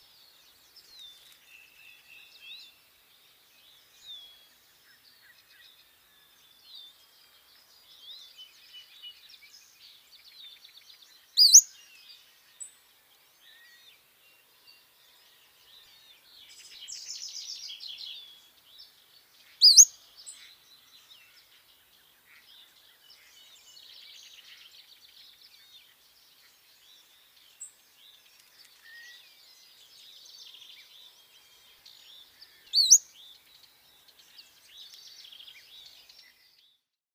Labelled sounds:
Pacific-slope Flycatcher (Empidonax difficilis)
- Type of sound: call